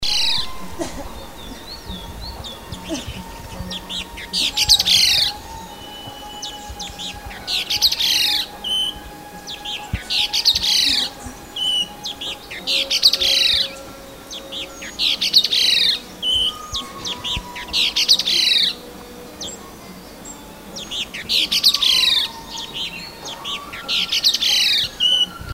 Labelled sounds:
Streaked Laughingthrush (Trochalopteron lineatum)
- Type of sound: song
- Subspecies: lineatum
- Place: Bhimtal, Uttarakhand, India
- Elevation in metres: 1700
- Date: 2011-02-28
- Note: A couple of birds sitting up a tree with some lovely local music in the background coming from one of the houses in the local village